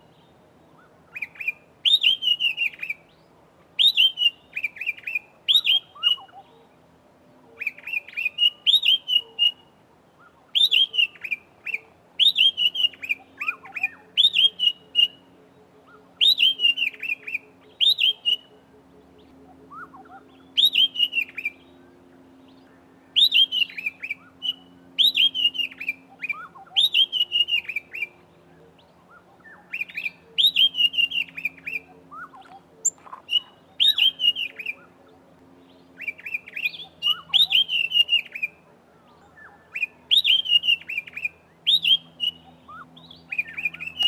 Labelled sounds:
White-browed Scrub Robin (Cercotrichas leucophrys)
- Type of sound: song